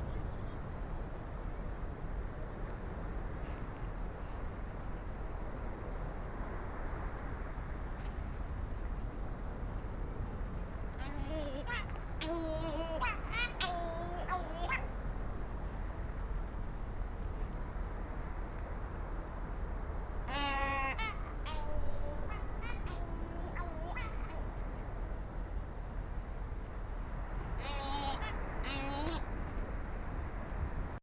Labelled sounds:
Cory's Shearwater (Calonectris borealis)
- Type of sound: alarm call